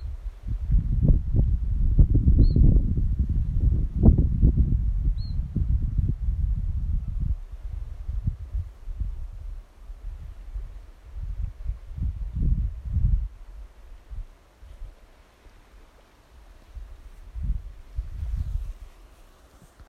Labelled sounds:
Common Chiffchaff (Phylloscopus collybita)
- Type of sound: call